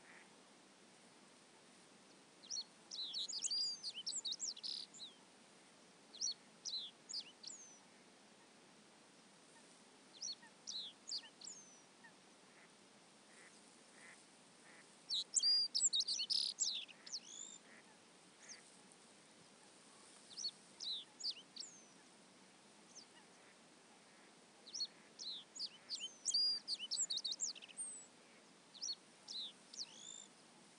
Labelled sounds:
Common Reed Bunting (Emberiza schoeniclus)
- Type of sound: song